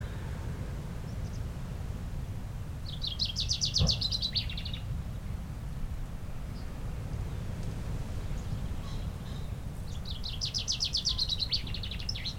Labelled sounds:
Common Chaffinch (Fringilla coelebs)
- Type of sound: song
- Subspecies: coelebs
- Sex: male
- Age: adult
- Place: Ryedale District, (near Helperthorpe), North Yorkshire, England, United Kingdom
- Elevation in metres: 80
- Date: 2020-03-15 08:39
- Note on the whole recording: Chaffinch song ... Brady lavalier mics to Brady pre-amp to LS 14 ... not filtered ... background noise ... lav mics clipped to fishing rod rest ... blustery ... bubblebee wind bubbles ... taken from extended recording